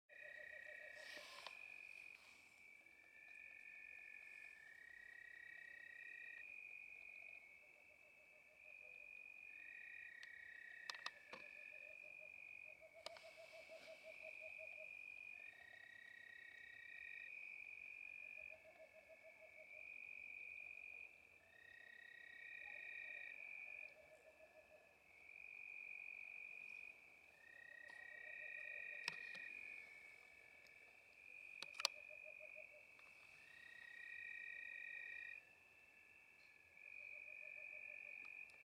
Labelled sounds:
Whiskered Screech Owl (Megascops trichopsis)
- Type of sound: song
- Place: Miramundo, Chalatenango., El Salvador
- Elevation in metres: 2200
- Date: 2015-12-26 19:00
- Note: Four birds were seen in total on site. Maybe there were two adults and two juveniles, because a different vocalization was also heard